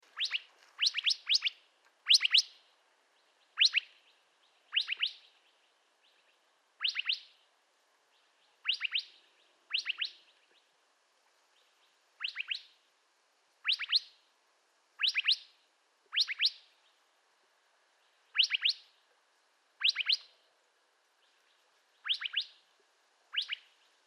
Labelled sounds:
Curve-billed Thrasher (Toxostoma curvirostre)
- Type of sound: dawn calling
- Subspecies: celsum
- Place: Portal, Arizona, United States
- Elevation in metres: 1400
- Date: 2020-10-19 05:59
- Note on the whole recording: almost complete set of dawn calling; primary territory in our yard; at least three birds involved, with some sort of unsettled relationship; one silent chase on the ground; some counter-churring and then soft churring from two birds, e.g., 2:48 to 5:14, after 6:15 to 7:16; many gain adjustments trying to deal with loud calls versus quiet calls